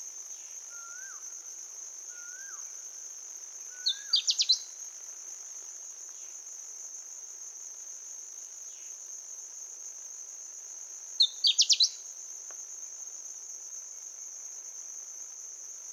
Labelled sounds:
Pale-footed Bush Warbler (Urosphena pallidipes)
- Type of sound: song